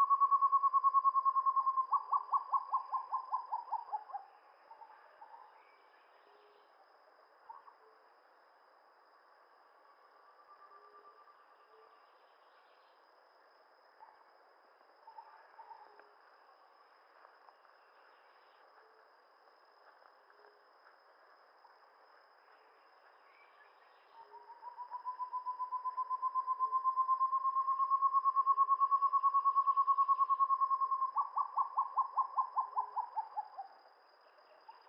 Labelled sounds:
Short-tailed Antthrush (Chamaeza campanisona)
- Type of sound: song